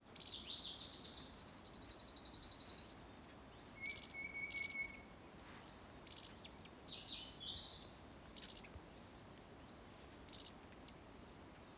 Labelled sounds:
Golden-breasted Fulvetta (Lioparus chrysotis)
- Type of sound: call
- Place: Dashiba, Longcanggou, Ya'an, Sichuan, China
- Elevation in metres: 1500
- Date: 2022-06-10 11:10